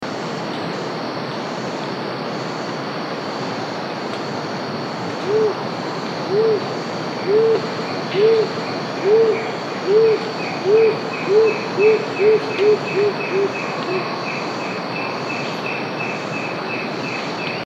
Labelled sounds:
White-bibbed Fruit Dove (Ptilinopus rivoli)
- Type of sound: song
- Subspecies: bellus
- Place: Arfak Mountain Trek, near Mokwan Village, Irian Jaya Barat, Papua, Indonesia
- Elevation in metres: 1600
- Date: 2013-08-04 15:39